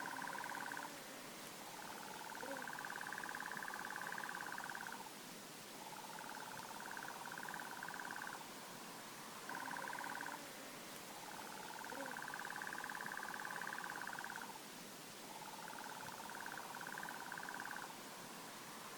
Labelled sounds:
European Nightjar (Caprimulgus europaeus)
- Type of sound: song
- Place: Koberg, Västra Götalands län, Sweden
- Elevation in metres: 90
- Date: 2017-07-23 00:02
- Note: Iphone 5s, only a little noise reduction. The bird are just a few meters away from me and the sound are considerably lower than the usual song. Originally 3 intervals of calls and I have just doubled them into 6. One bird are flying around and the recorded bird seems to be sitting still on the ground. Probably male also?